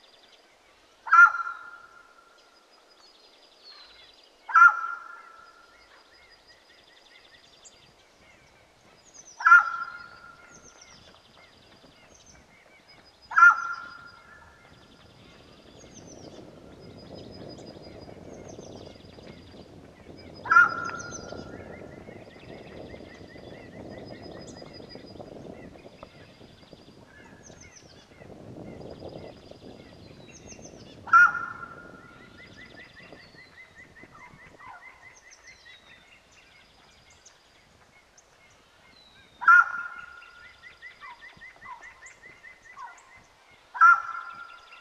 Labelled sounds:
Mountain Quail (Oreortyx pictus)
- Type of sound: call